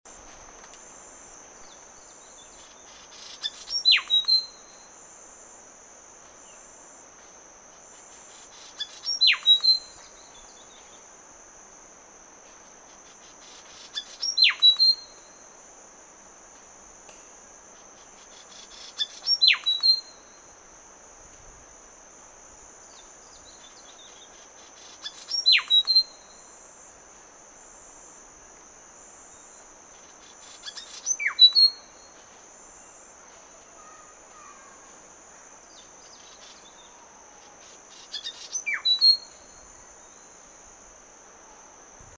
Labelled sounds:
White-bellied Thicket Fantail (Rhipidura leucothorax)
- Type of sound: song
- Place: Dablin Creek road, Tabubil, Western Province, Papua New Guinea
- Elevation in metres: 900
- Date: 2009-08-11 11:00